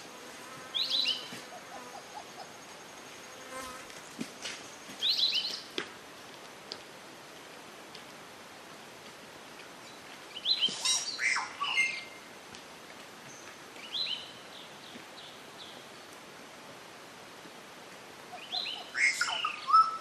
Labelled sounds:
Yellow-rumped Cacique (Cacicus cela)